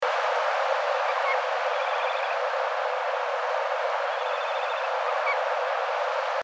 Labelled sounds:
Crab-plover (Dromas ardeola)
- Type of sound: call
- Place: Modhva Beach, Gujarat, India
- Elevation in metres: 0
- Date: 2013-01-30 09:00
- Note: Two different call types, a short trill and a single note